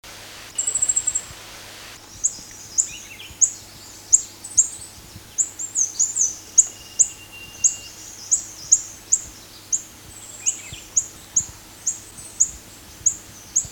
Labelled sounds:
Ashy-throated Warbler (Phylloscopus maculipennis)
- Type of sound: call
- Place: Doi Inthanon National Park, Summit, Thailand
- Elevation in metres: 2500
- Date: 1986-01-27 08:45